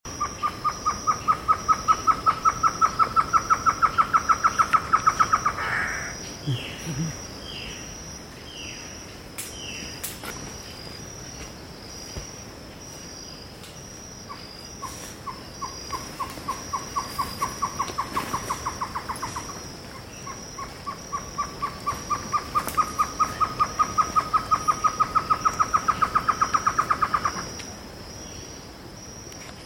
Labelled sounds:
Great Antshrike (Taraba major)
- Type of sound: song
- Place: Atures, Amazonas, Venezuela
- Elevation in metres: 220
- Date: 2009-01-30 06:30